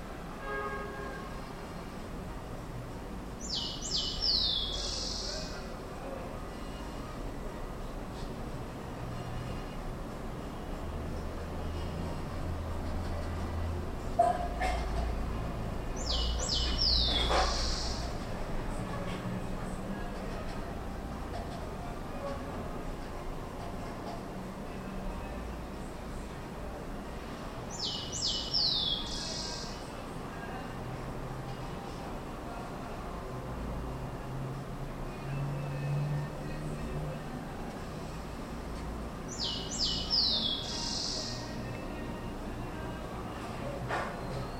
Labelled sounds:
Rufous-collared Sparrow (Zonotrichia capensis)
- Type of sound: song